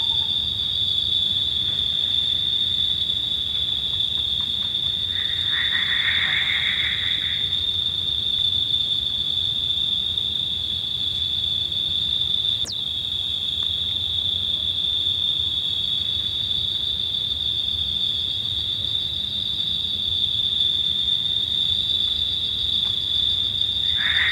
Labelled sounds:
'Santa Marta' Screech-Owl (Megascops sp)
- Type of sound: song